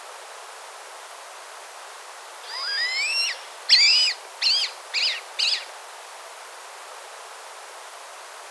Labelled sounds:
Blood Pheasant (Ithaginis cruentus)
- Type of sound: song
- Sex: male
- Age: adult
- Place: Sela Pass, India
- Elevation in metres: 4200
- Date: 2024-02-16 11:00
- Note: single phrase of song